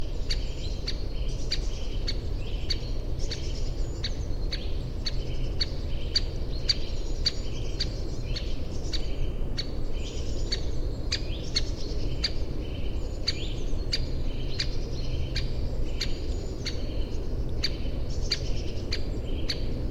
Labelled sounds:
Great Spotted Woodpecker (Dendrocopos major)
- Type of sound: call
- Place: Tyresta National Park, Sweden
- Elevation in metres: 15
- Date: 2012-04-01
- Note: Calls